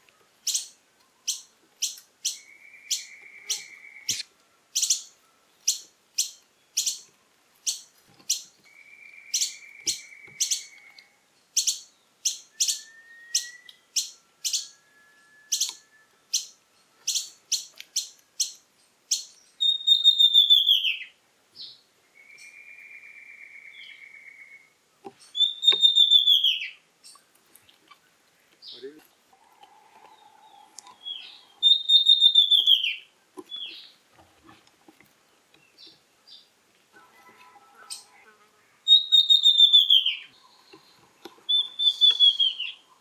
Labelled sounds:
Southern Chestnut-tailed Antbird (Sciaphylax hemimelaena)
- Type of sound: call, song
- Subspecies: pallens
- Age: adult
- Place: Sinop, Cascalheiras - Mato Grosso, Brazil
- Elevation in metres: 340
- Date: 2022-09-18 8:06
- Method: in the hand